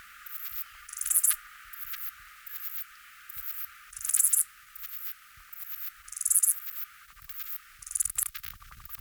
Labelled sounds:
Zapatero's Saddle Bush-cricket (Albarracinia zapaterii)
- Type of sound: calling song
- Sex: male
- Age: adult
- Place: Teruel, Sierra de Penaroya, Spain
- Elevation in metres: 1900
- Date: 1980-09-10 14:00
- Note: Filename: edza8020.wav; light: sun; tape no.: U19/80r; oder CH2033, CH2038,CH2039; im Hintergrund Ephipppigerida areolaria